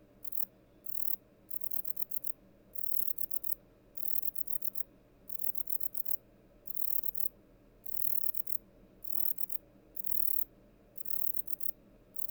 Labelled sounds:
Bicolorana bicolor
- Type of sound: calling song